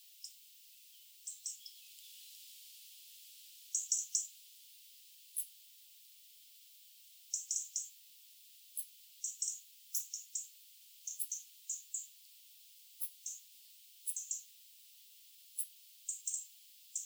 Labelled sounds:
European Robin (Erithacus rubecula)
- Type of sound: call